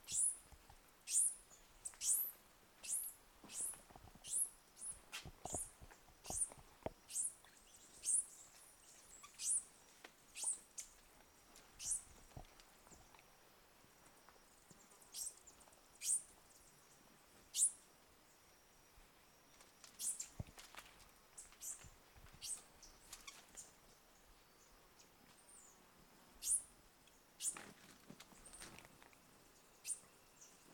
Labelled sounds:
Dusky Bush Tanager (Chlorospingus semifuscus)